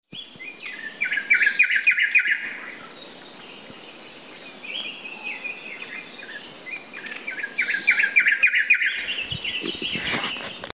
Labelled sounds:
Rüppell's Robin-Chat (Cossypha semirufa)
- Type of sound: song
- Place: Arusha, Tanzania
- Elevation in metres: 1340
- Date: 2010-11-19 07:00
- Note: One of two recordings of a single male with a great variety of song phrases